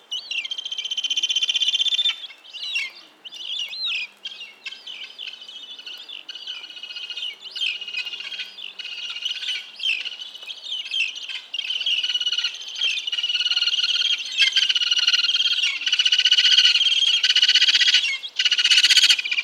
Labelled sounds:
Vulturine Guineafowl (Acryllium vulturinum)